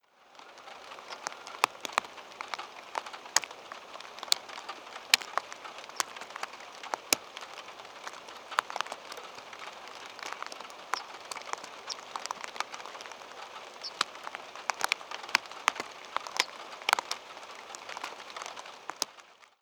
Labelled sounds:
Yellowhammer (Emberiza citrinella)
- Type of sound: nocturnal flight call
- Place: Tarnos, Landes, Nouvelle-Aquitaine, France
- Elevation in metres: 40
- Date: 2021-03-07 06:31